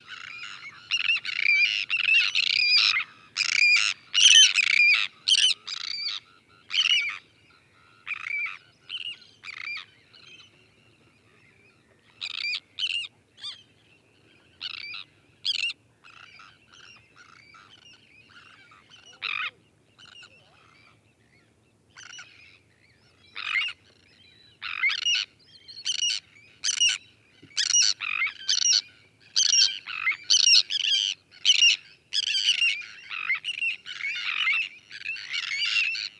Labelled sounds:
Sandwich Tern (Thalasseus sandvicensis)
- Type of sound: flight call
- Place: Hauxley, Northumberland, England, United Kingdom
- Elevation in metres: 0
- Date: 1996-07-28 09:00